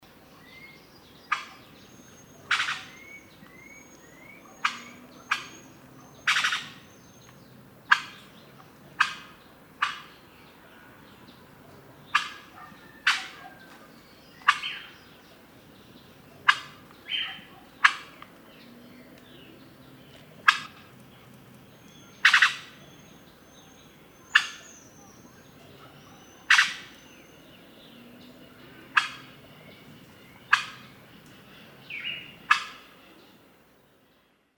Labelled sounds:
Crested Oropendola (Psarocolius decumanus)
- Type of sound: call
- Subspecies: maculosus
- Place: Tiradentes, MG, Brazil
- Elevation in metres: 900
- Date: 2003-09-13 18:41
- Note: Trail up Serra de S‹o JosŽ. Semi-deciduous forest